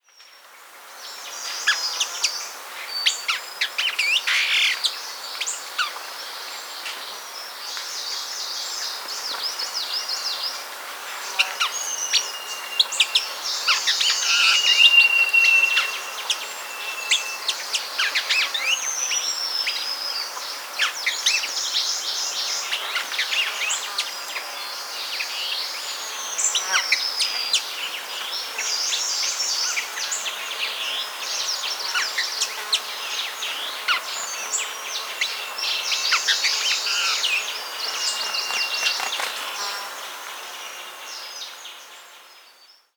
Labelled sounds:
Bar-throated Minla (Actinodura strigula)
- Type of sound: call
- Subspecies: castanicauda
- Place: Doi Inthanon National Park, Summit, Thailand
- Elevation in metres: 2500
- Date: 2021-03-27 08:39